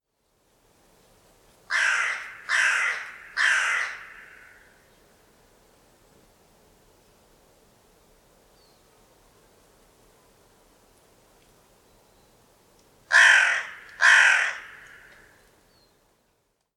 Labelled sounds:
Hooded Crow (Corvus cornix)
- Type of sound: call, flight call
- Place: Degersjön, Umeå Municipality, Västerbottens län, Sweden
- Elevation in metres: 50
- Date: 2020-07-31 08:00